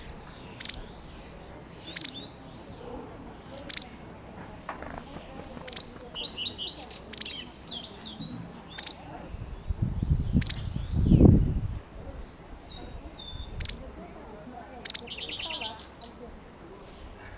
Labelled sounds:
White Wagtail (Motacilla alba)